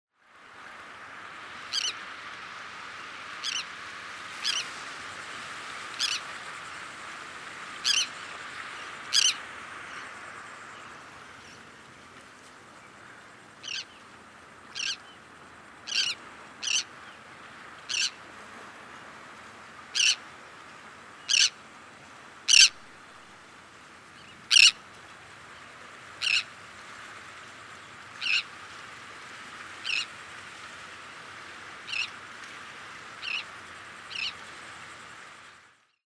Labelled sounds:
Cabot's Tern (Thalasseus acuflavidus)
- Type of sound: flight call
- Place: Jetty Park, Port Canaveral, Florida, United States
- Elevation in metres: 0
- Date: 2015-09-10 09:20